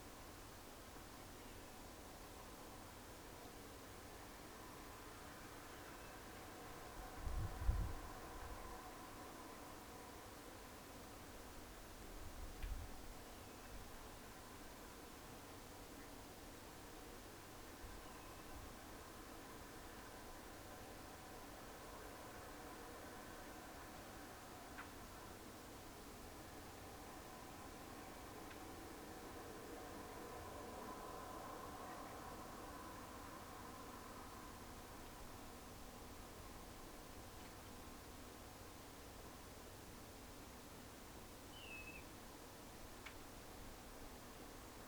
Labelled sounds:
Grey Plover (Pluvialis squatarola)
- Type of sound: nocturnal flight call
- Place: Minnertsga, Waadhoeke, Friesland, Netherlands
- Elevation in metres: 0
- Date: 2021-09-13 02:00